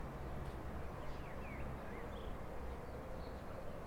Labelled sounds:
Common Blackbird (Turdus merula)
- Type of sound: song
- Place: Spain Tarragonès (near Cambrils), Tarragona, Catalunya, Spain
- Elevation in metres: 30
- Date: 2020-05-10 21:00